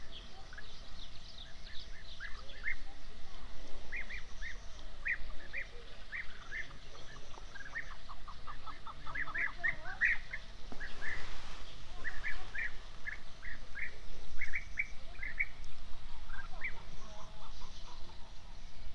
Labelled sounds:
European Bee-eater (Merops apiaster)
- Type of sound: call, flight call
- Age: adult
- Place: Peyia, Paphos, Cyprus
- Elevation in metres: 10
- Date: 2024-04-07 17:00
- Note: Several birds arriving from the sea